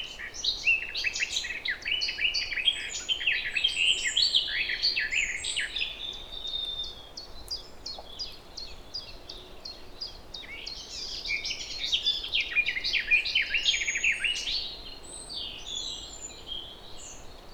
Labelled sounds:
Garden Warbler (Sylvia borin)
- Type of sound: song